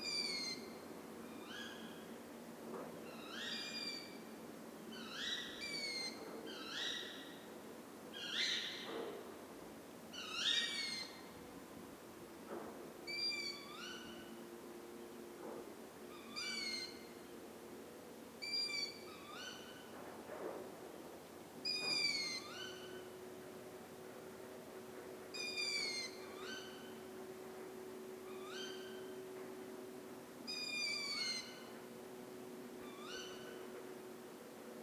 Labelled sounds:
Long-eared Owl (Asio otus)